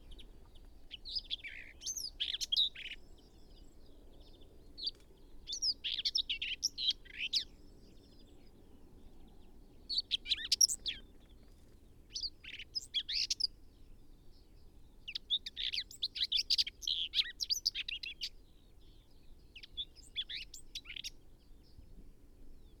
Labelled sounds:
Common Whitethroat (Curruca communis)
- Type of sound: song
- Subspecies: communis
- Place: Ryedale District, (near West Lutton), North Yorkshire, England, United Kingdom
- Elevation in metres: 100
- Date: 2019-04-23 06:23
- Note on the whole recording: Whitethroat song ... call ... not filtered ... parabolic ... background noise